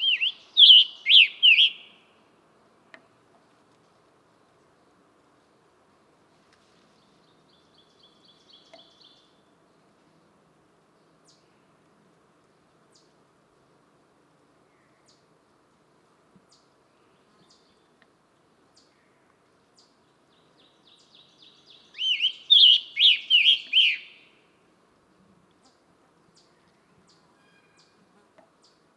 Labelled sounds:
Scarlet Tanager (Piranga olivacea)
- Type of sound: song